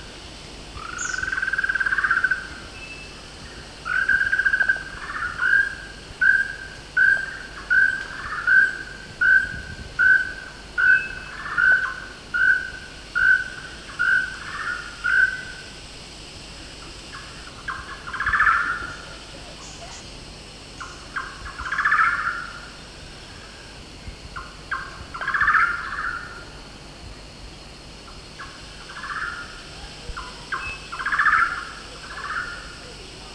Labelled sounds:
Golden-naped Barbet (Psilopogon pulcherrimus)
- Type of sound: call, song
- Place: Mount Kinabalu, Mempening Trail, Sabah, Borneo, Malaysia
- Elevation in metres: 1700
- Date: 1982-11-13 13:30